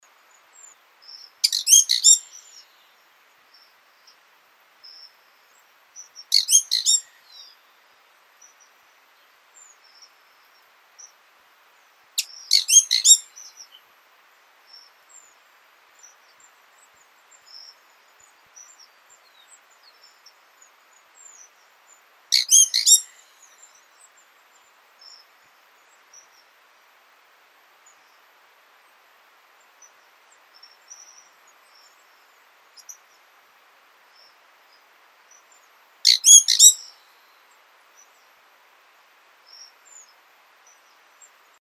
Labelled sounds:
Crested Ant Tanager (Habia cristata)
- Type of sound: song
- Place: RNA Las Tangaras, Choco, Colombia
- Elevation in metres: 1800
- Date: 2013-03-25